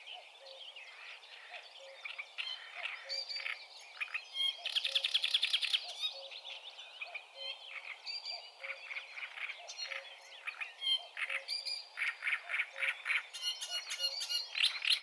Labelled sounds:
Great Reed Warbler (Acrocephalus arundinaceus)
- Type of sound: song